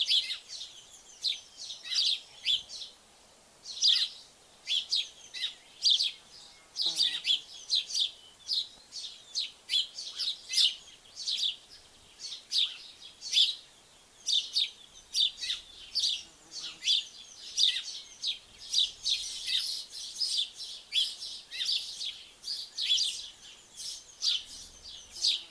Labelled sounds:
House Sparrow (Passer domesticus)